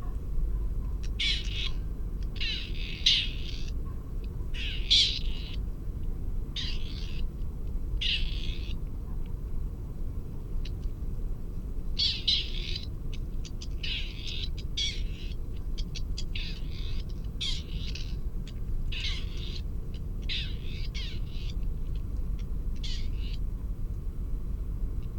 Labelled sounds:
Grey Partridge (Perdix perdix)
- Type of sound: call